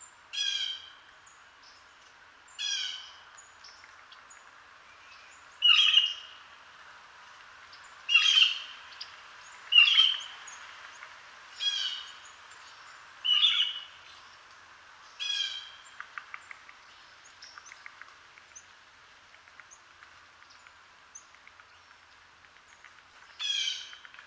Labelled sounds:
Blue Jay (Cyanocitta cristata)
- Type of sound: call